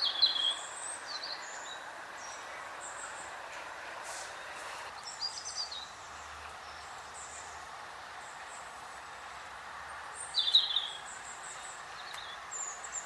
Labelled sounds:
European Robin (Erithacus rubecula)